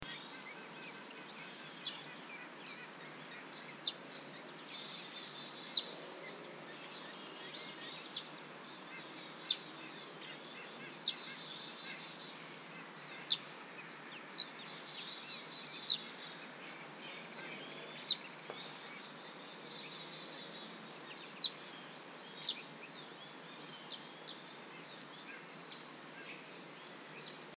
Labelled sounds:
Common Yellowthroat (Geothlypis trichas)
- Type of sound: call, flight call
- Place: Elsen's Hill, DuPage County, Illinois, United States
- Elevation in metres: 240
- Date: 2017-08-30 07:08